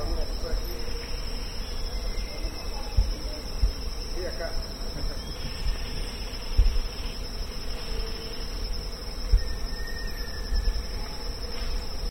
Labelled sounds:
Little Tinamou (Crypturellus soui)
- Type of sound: song